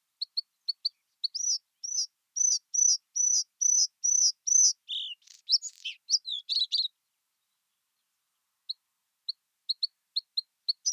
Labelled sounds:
Bluethroat (Luscinia svecica)
- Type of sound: song